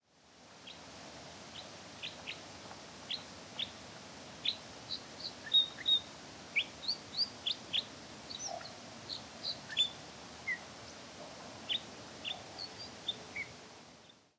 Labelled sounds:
Red Crossbill (Loxia curvirostra)
- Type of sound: flight call, song
- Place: Vindeln, Vindeln Municipality, Västerbottens län, Sweden
- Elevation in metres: 170
- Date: 2024-02-19 16:00
- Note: SNR 30dB (ISO/ITU). Call type N4/C